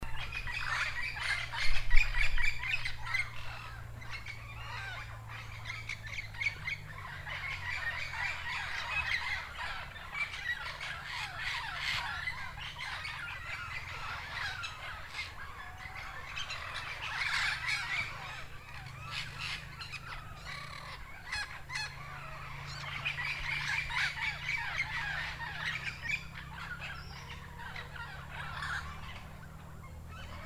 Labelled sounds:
Orange-winged Amazon (Amazona amazonica)
- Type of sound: song
- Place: El Remanso, vereda Iquía (Tauramena, Casanare), Colombia
- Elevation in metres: 255
- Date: 2015-05-14 07:37